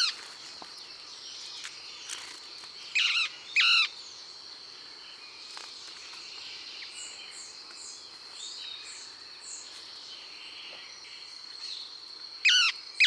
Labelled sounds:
Black-hooded Antwren (Formicivora erythronotos)